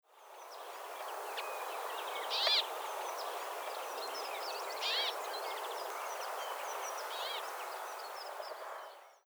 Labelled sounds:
Brambling (Fringilla montifringilla)
- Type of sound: flight call
- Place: Naturpark Stromberg-Heuchelberg, Baden-Württemberg, Germany
- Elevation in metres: 300
- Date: 2015-03-21
- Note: Two kinds of calls in flight. Morning, vineyard